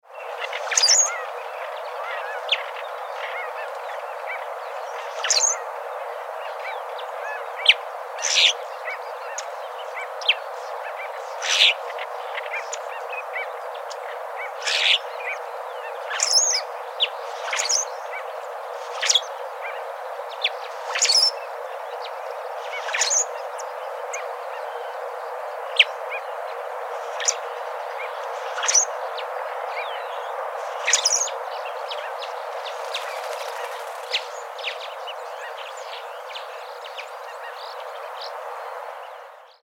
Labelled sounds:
Screaming Cowbird (Molothrus rufoaxillaris)
- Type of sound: call, flight call, song
- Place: Santo Domingo (near San Antonio), San Antonio, Valparaíso, Chile
- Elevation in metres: 10
- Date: 2023-05-13 17:00